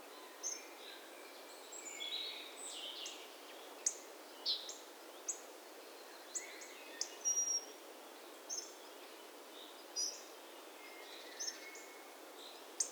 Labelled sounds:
Hawfinch (Coccothraustes coccothraustes)
- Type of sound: song